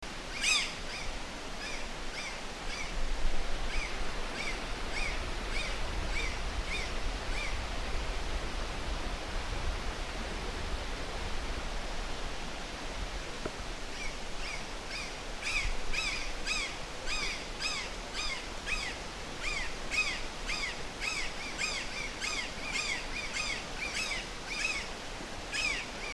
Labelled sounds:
Azure Jay (Cyanocorax caeruleus)
- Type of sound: song
- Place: Espraiado, Canelinha, Santa Catarina, Brazil
- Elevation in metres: 140
- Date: 2009-12-06 17:30